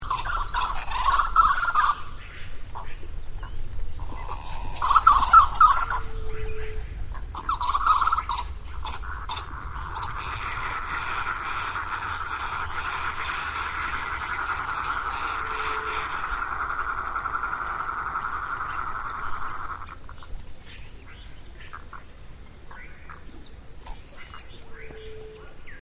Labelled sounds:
Greater Ani (Crotophaga major)
- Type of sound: call
- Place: Reserva Ecológica de Guapi Açu (REGUA), RJ, Brazil
- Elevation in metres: 30
- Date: 2011-12-03 11:14